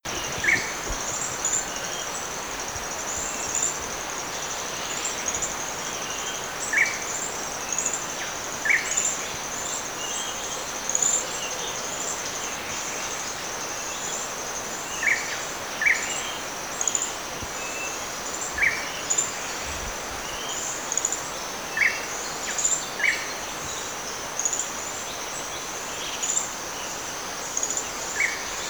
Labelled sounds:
Common Square-tailed Drongo (Dicrurus ludwigii)
- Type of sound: call
- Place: Ukami Forest, Udzungwa Mts, Iringa Region, Tanzania
- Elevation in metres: 1400
- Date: 2003-01-01